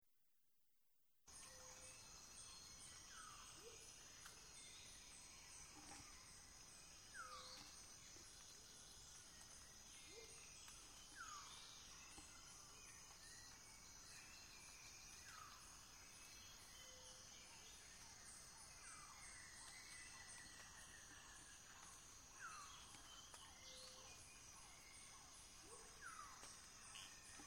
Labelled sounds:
Amazonian Motmot (Momotus momota)
- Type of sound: song
- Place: Sachavacayoc Lodge, Tambopata, Peru
- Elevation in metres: 270
- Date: 2003-09-27 5:50